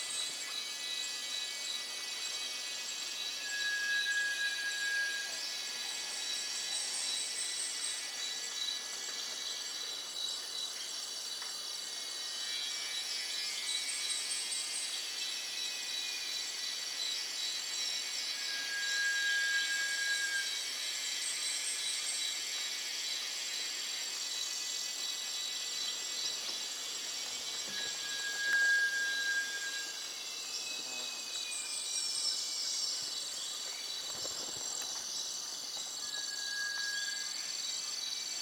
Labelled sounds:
Rail-babbler (Eupetes macrocerus)